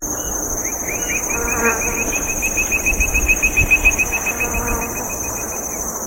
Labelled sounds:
Point-tailed Palmcreeper (Berlepschia rikeri)
- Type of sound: song
- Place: Alto Araguaia, Mato Grosso, Brazil
- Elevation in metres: 650
- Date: 2013-08-25 07:30